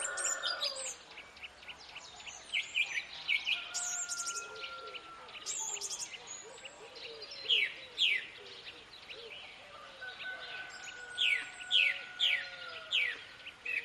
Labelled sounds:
Song Thrush (Turdus philomelos)
- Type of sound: song